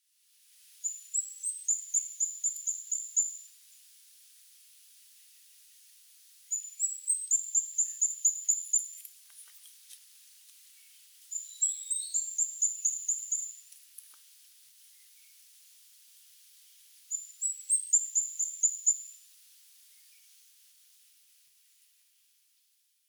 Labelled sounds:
Plain Flowerpecker (Dicaeum minullum)
- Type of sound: song
- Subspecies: olivaceum
- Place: Phou Phamarn Rock View Point, Phou Hin Poun NPA, Khammouane, Laos
- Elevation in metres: 480
- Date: 2022-03-01 06:45